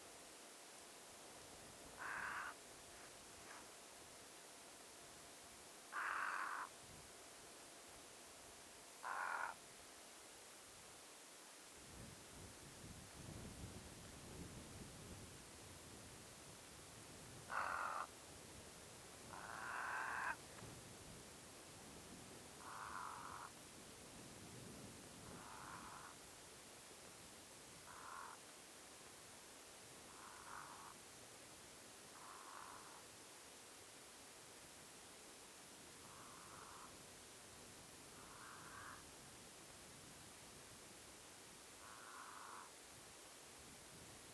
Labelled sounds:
Brown-necked Raven (Corvus ruficollis)
- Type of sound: flight call
- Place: Aousserd road, Western Sahara, Morocco
- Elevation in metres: 200
- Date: 2024-01-03 10:30